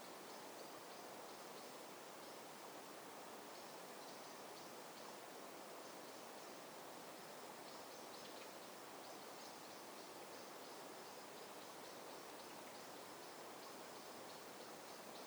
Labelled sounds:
Common Blackbird (Turdus merula)